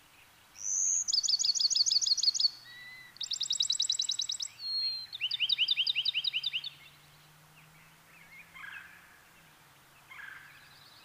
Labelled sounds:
Bachman's Sparrow (Peucaea aestivalis)
- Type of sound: song